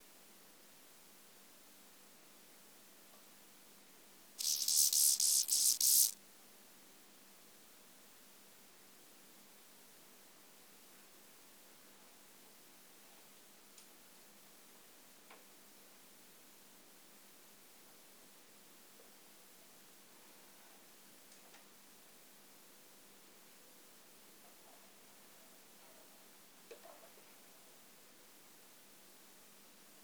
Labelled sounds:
Chorthippus mollis
- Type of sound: calling song
- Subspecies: ignifer
- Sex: male
- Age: adult
- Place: Ticino, Val Lavizzara, Fusio, Switzerland
- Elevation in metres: 1250
- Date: 1991-09-25
- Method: studio recording